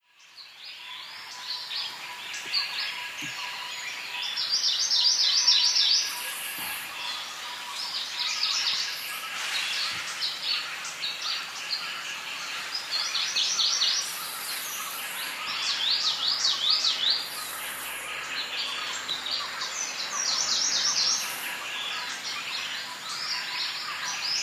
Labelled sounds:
Claudia's Leaf Warbler (Phylloscopus claudiae)
- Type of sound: song
- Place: Tambon Hin Tung, Amphoe Mueang Nakhon Nayok, Chang Wat Nakhon Nayok, Thailand
- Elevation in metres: 750
- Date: 2019-03-21 08:30